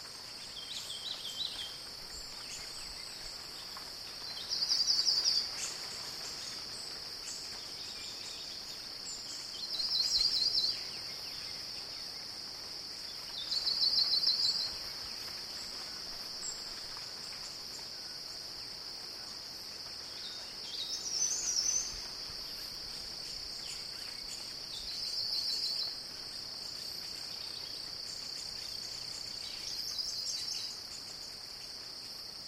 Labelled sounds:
Island Leaf Warbler (Phylloscopus poliocephalus)
- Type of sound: song